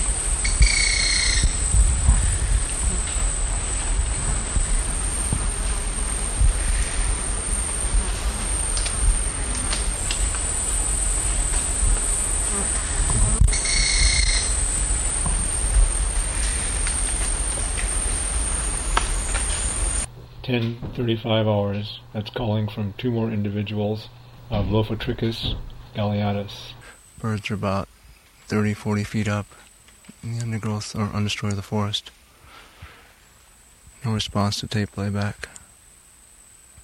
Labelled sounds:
Helmeted Pygmy Tyrant (Lophotriccus galeatus)
- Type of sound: song